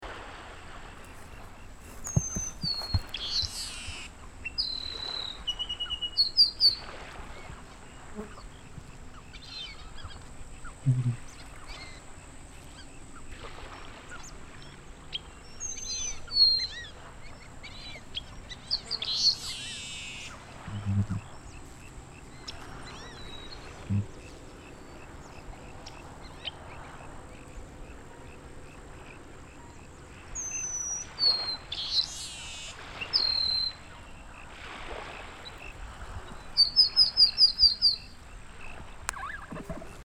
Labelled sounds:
Chestnut-capped Blackbird (Chrysomus ruficapillus)
- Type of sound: song
- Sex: male
- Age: adult
- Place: Mostardas, State of Rio Grande do Sul, Brazil
- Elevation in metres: 10
- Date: 2019-11-22 06:30